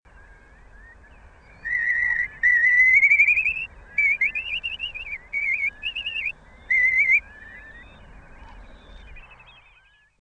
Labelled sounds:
Slender-billed Curlew (Numenius tenuirostris)
- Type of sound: flight call
- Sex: male
- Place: Merja Zerga NP, Morocco
- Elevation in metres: 0
- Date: 1990-01-15 11:00
- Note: Awful wind noise in the original! See sonogram and notes of the recording circumstances on p12 of Gretton A. (1991) The ecology and conservation of the Slender-billed Curlew (Numenius tenuirostris). (Monogr. 6.) International Council for Bird Preservation, Cambridge, U.K., • Was the recording modified significantly? Yes. J P Gautier and J P Richard at the Laboratoire d'anthropologie et de sociologie (LAS) did the main work of recreating a clear signal out of the recording and separating the Slender-billed from overlapping Eurasian Curlews. This information can be found in the sleeve notes of Claude Chappuis' 'Oiseaux d'Afrique - 1' (2000). Later, Magnus Robb compared the reconstruction with the original recording, he edited out a few notes that he believed had been wrongly attributed to the Slender-billed Curlew and were more likely Eurasian. (It would be great to redo the exercise with the technology available now, in 2018 12 years on!) • Habitat: Short vegetation on sandy ground next to the wetter marsh fringing the lagoon. • Behavior: Called coming into land, with some N. arquata. • Plumage: the 3 birds present during that winter were all adult males – numerous photos and some video available. • Anything else that may have affected the bird's singing behavior (light conditions, weather, etc.) Not really